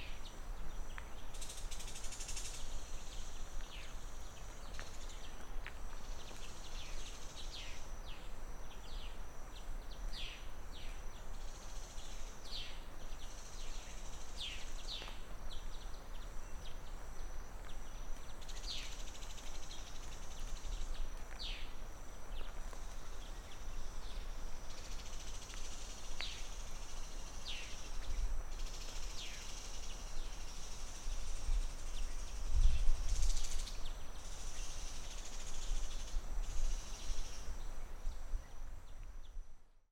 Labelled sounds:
Grey-headed Parrotbill (Psittiparus gularis)